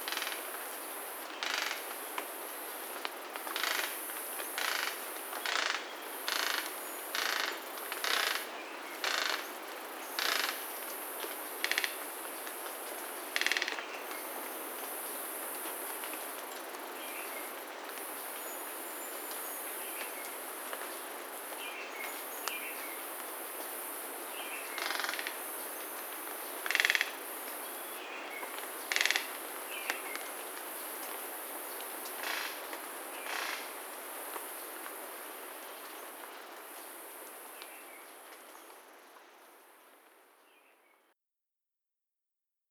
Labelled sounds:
Black-billed Mountain Toucan (Andigena nigrirostris)
- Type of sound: call